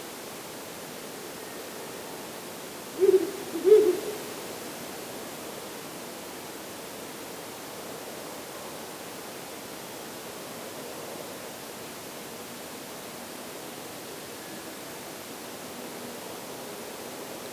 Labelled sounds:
Ural Owl (Strix uralensis)
- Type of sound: duet